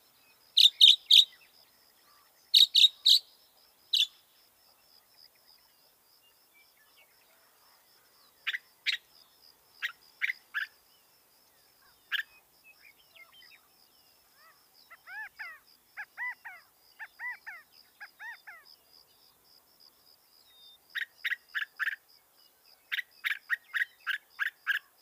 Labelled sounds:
Northern Mockingbird (Mimus polyglottos)
- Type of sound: song